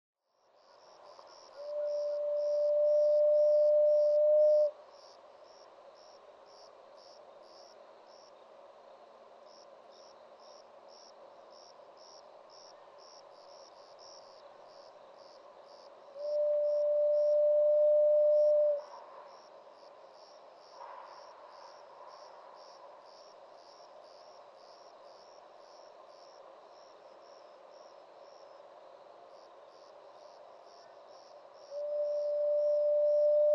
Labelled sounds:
Buff-spotted Flufftail (Sarothrura elegans)
- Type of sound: song
- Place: Creighton area, Kwazulu-Natal, South Africa
- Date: 2014-10-29 17:00